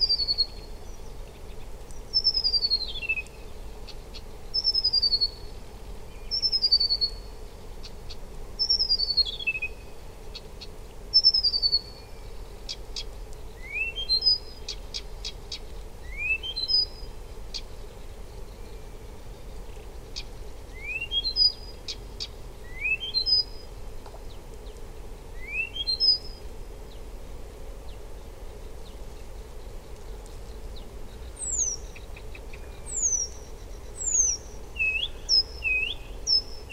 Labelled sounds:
Blyth's Reed Warbler (Acrocephalus dumetorum)